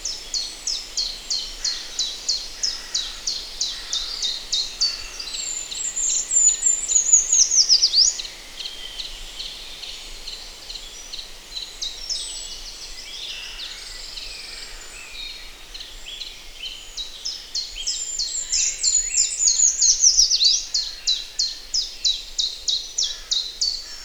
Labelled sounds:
Eurasian Treecreeper (Certhia familiaris)
- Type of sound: song